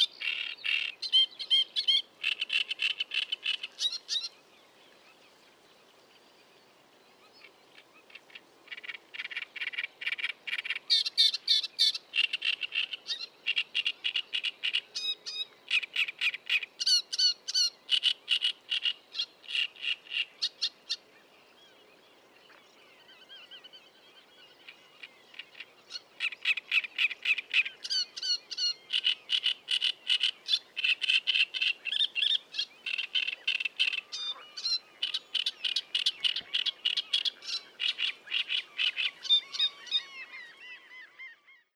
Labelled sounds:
Great Reed Warbler (Acrocephalus arundinaceus)
- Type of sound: song